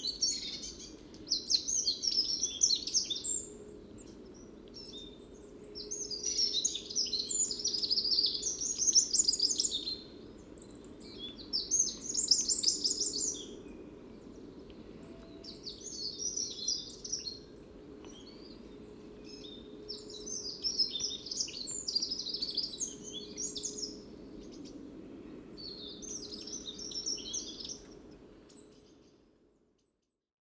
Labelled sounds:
Eurasian Wren (Troglodytes troglodytes)
- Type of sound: song